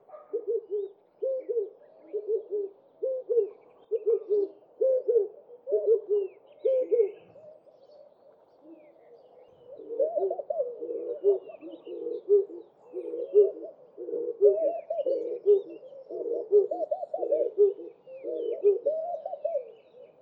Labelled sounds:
Red-eyed Dove (Streptopelia semitorquata)
- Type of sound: call
- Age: adult
- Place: Grahamstown Aerodrome (near Makhanda), Western District, Eastern Cape, South Africa
- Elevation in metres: 650
- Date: 2021-09-27 07:00
- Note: Bird seen singing the normal song and then doing the other type of call that these Red-eyed Doves make. Recorded in a suburban garden in the early morning in springtime